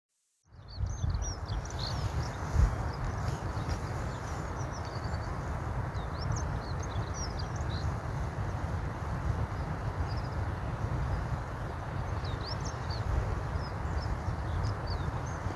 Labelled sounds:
European Stonechat (Saxicola rubicola)
- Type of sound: song
- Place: Niton, Isle of Wight, England, United Kingdom
- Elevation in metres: 20
- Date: 2023-03-16 10:00